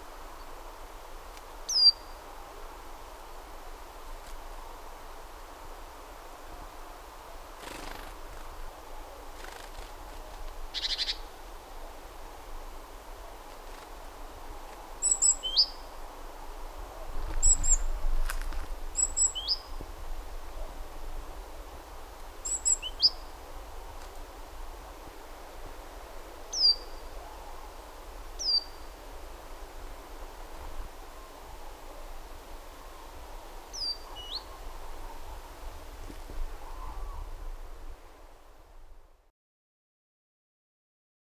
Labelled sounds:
Great Tit (Parus major)
- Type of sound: call